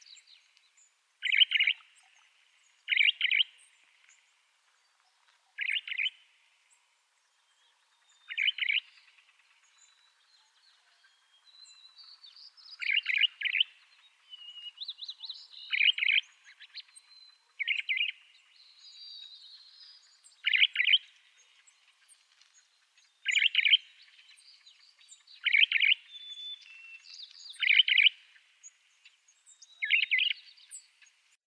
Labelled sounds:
Crissal Thrasher (Toxostoma crissale)
- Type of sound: call